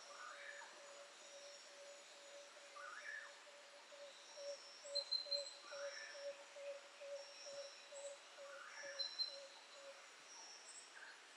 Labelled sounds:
Tawny-bellied Screech Owl (Megascops watsonii)
- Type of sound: song